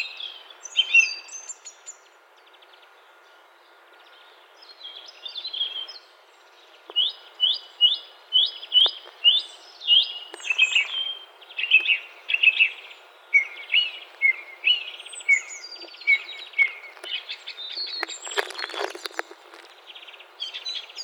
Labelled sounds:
Song Thrush (Turdus philomelos)
- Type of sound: song